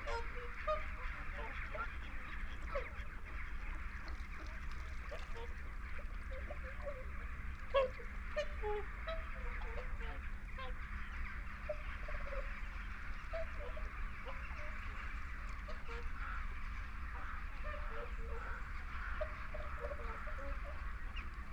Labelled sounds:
Whooper Swan (Cygnus cygnus)